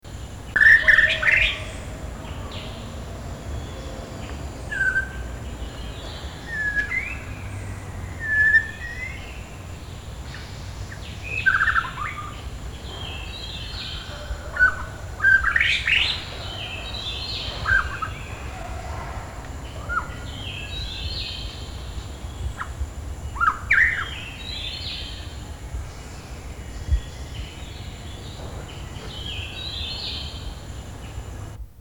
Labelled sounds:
White-crowned Shama (Copsychus stricklandii)
- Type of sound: call, song
- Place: Borneo Rainforest Lodge, Danum Valley, Sabah, Borneo, Malaysia
- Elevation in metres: 150
- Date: 1996-12-24 10:00